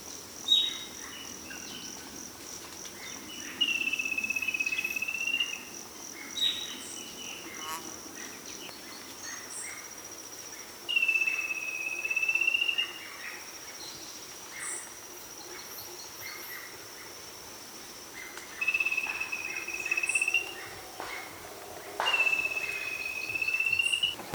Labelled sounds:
Rufous-capped Antthrush (Formicarius colma)